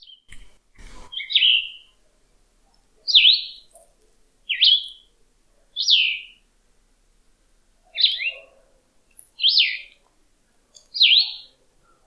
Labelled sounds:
Cassin's Vireo (Vireo cassinii)
- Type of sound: song
- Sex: male
- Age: adult
- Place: Inyo Craters, Mono County, California, United States
- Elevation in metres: 2500
- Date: 2019-09-17 09:30
- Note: Jeffrey Pine Forest Tascam DR-05 Audacity